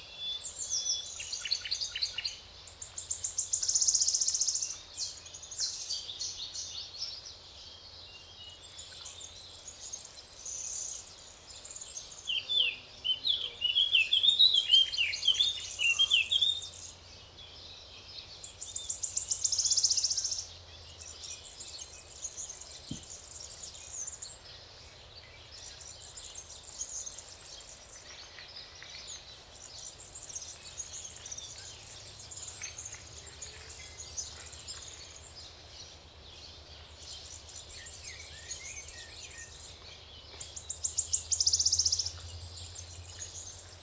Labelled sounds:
Wood Warbler (Phylloscopus sibilatrix)
- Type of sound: song
- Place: Parque del Agua, Zaragoza, Aragón, Spain
- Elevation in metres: 200
- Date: 2018-04-27 11:00